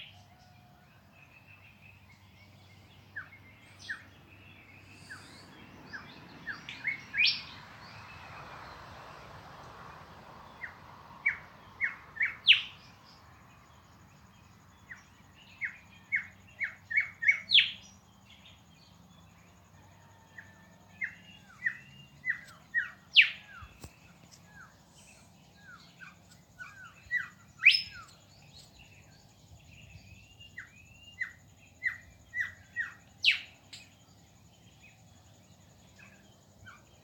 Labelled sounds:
Mangrove Golden Whistler (Pachycephala melanura)
- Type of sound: dawn song